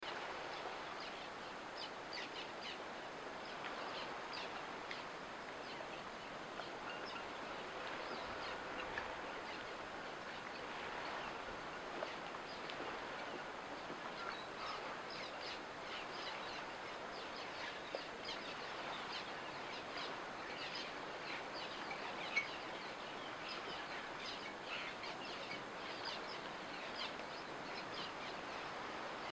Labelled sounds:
White-fronted Tern (Sterna striata)
- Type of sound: call
- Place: Te Kouma, Thames-Coromandel District, Waikato, New Zealand
- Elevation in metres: 10
- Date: 2017-10-01 11:30
- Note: Several birds calling in flight over a bay